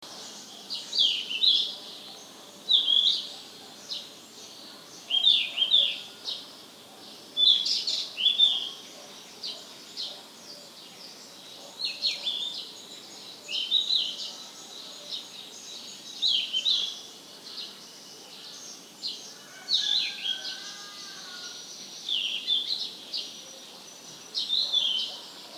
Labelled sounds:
Yellow-rumped Flycatcher (Ficedula zanthopygia)
- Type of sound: song
- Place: Komsomolsk-on-Amur, gorod Komsomolsk-na-Amure, Khabarovsk Krai, Russian Federation
- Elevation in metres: 20
- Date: 2013-06-11 06:30